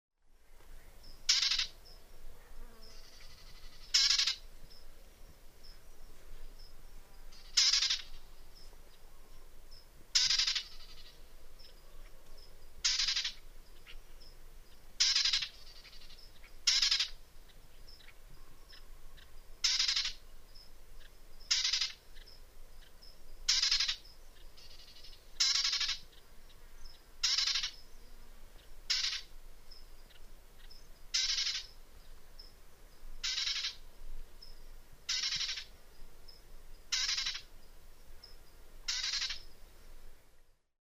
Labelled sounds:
Lesser Whitethroat (Curruca curruca)
- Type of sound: call
- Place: Birkat Al Mouz, Ad Dakhiliyah ‍Governorate, Oman
- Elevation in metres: 700
- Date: 2023-01-18 17:30